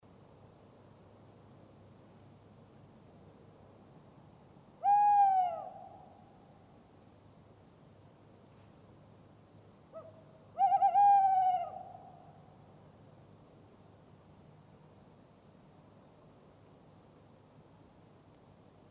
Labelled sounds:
Tawny Owl (Strix aluco)
- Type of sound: song
- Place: Jämsä, Pietilä, Central Finland, Finland
- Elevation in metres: 100
- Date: 2009-03-22 00:42
- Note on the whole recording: mono-recording